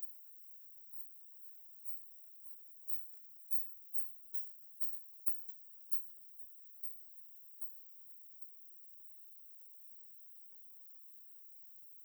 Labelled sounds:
Common Noctule (Nyctalus noctula)
- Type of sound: echolocation
- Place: Berlin-Neukölln, Germany
- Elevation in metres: 40
- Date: 2022-08-25 05:42
- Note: This recording is a "bycatch" of an automatic recording of the morning communication of Hooded crows (Corvus cornix). Any ideas which bat this could be? Thanks for your input! Urban backyard with bushes and small trees. Tascam Portacapture X8, built-in microphones in XY configuration. Original recorded with 32 bit / 96 kHz